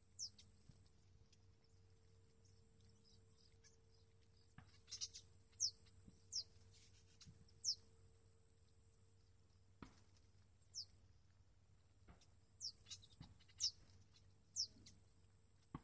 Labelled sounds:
Black-headed Weaver (Ploceus melanocephalus)